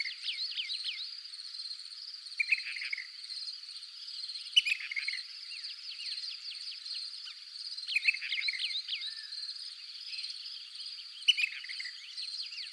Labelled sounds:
Ash-throated Flycatcher (Myiarchus cinerascens)
- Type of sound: dawn song